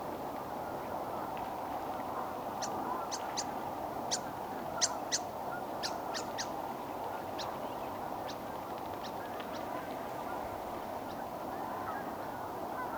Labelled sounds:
Common Starling (Sturnus vulgaris)
- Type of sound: call
- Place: RSPB Otmoor -- First Screen, Oxfordshire, England, United Kingdom
- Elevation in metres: 60
- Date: 2021-12-11 8:00
- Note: Bird calling from an unknown location, recorded in a hide by a pond. Lots of thrushes feeding in neighbouring hedges - redwing? Cloudy morning